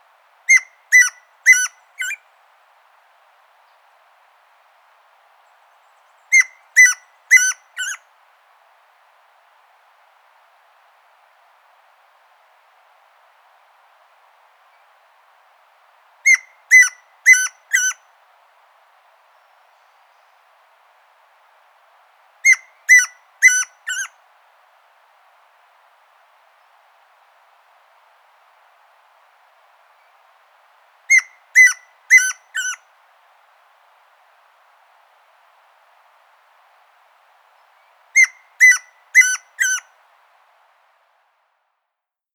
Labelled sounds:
Tawny Antpitta (Grallaria quitensis)
- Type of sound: song